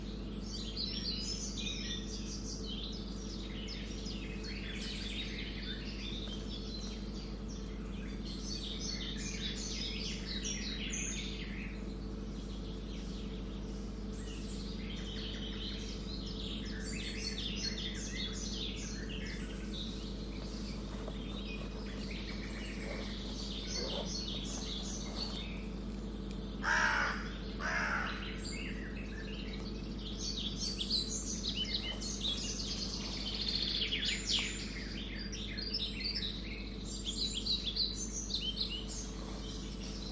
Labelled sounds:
European Pied Flycatcher (Ficedula hypoleuca)
- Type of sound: song
- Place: Region Hannover (near Uetze), Niedersachsen, Germany
- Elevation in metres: 60
- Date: 2021-05-23 18:50
- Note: Tascam DR-05X – recording not modified. Recorded in small forest